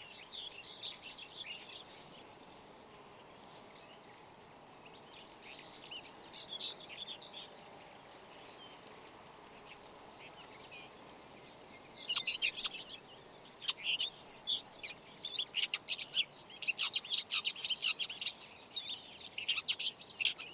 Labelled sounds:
Red-backed Shrike (Lanius collurio)